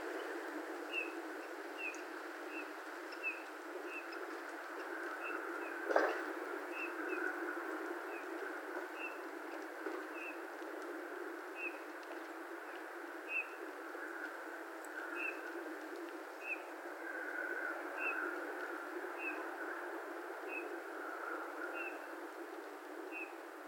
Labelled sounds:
Eurasian Bullfinch (Pyrrhula pyrrhula)
- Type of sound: call
- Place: Bobingen / Schwettinger -in Bayern, Germany
- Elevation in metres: 516
- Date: 2020-01-04